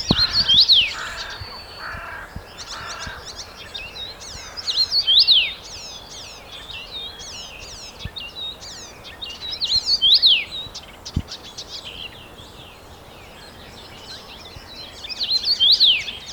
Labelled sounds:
Common Rosefinch (Carpodacus erythrinus)
- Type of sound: song
- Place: Gedser, Kroghage, Denmark
- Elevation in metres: 4
- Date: 2014-06-04 05:17